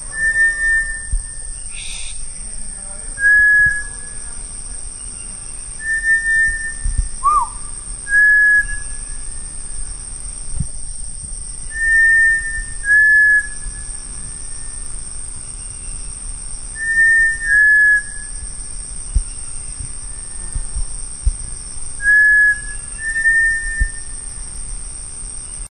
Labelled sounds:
Cinereous Tinamou (Crypturellus cinereus)
- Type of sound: song